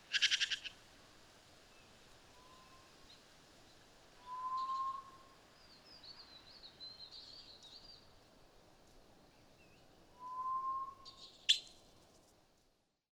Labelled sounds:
Red-billed Blue Magpie (Urocissa erythroryncha)
- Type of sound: call